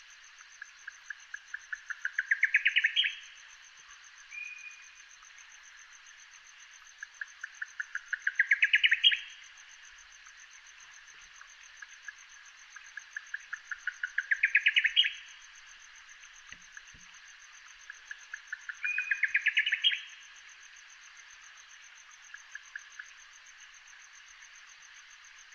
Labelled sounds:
Buff-collared Nightjar (Antrostomus ridgwayi)
- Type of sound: song
- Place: canyon del sabino Santa María Tecomavaca, Santa María Tecomavaca, Oaxaca, Mexico
- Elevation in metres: 650
- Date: 2017-08-26 06:30